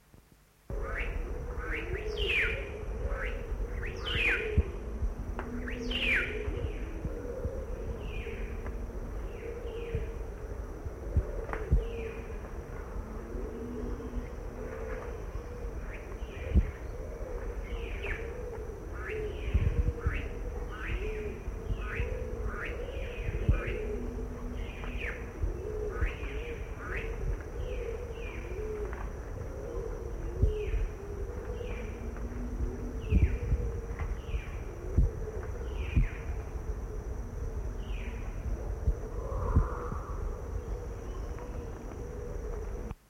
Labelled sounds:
Island Monarch (Monarcha cinerascens)
- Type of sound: call
- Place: Talaud, Indonesia
- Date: 1996-08-19
- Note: Previously published on AVoCet as AV5295. Certainty: slightly less than 100%. ID determined by: not specifically indicated; recordist normally sees birds recorded and indicates if any question. GPS: estimate from Google Earth